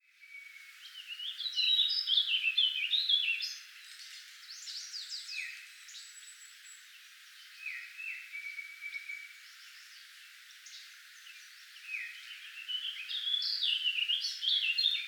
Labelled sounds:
Warbling Vireo (Vireo gilvus)
- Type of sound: song
- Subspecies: gilvus
- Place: Midland Provincial Park, Alberta, Canada
- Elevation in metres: 700
- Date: 2016-06-17 10:05